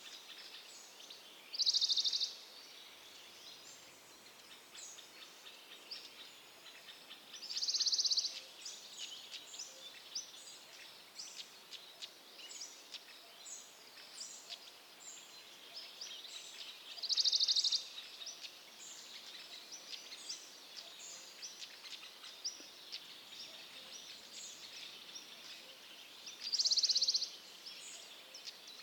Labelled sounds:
Western Bonelli's Warbler (Phylloscopus bonelli)
- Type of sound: song
- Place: Arrondissement de Pithiviers (near Courcy-aux-Loges), Loiret, Centre-Val de Loire, France
- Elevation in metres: 140
- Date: 2022-05-27 10:00